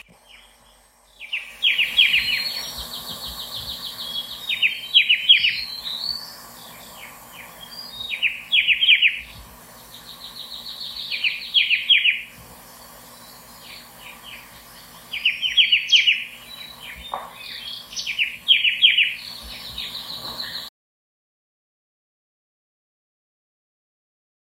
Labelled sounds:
Blyth's Shrike-babbler (Pteruthius aeralatus)
- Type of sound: song
- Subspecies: cameranoi
- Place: New Road, Fraser's Hill, Pahang, Malaysia
- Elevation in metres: 1400
- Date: 2003-04-23 10:30